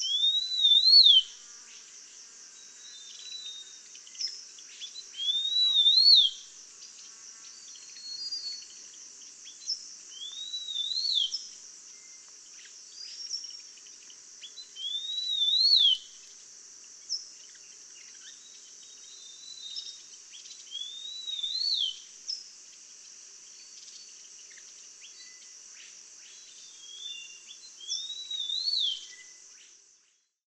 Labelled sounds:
Sunda Bush Warbler (Horornis vulcanius)
- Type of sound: song